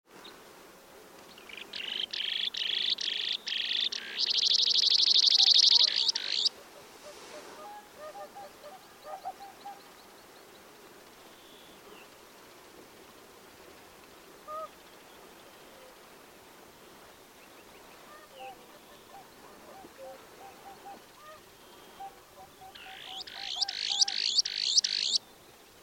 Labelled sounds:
Broad-billed Sandpiper (Calidris falcinellus)
- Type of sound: song
- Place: Soppero, Lappland, Sweden
- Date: 2010-06-19 03:08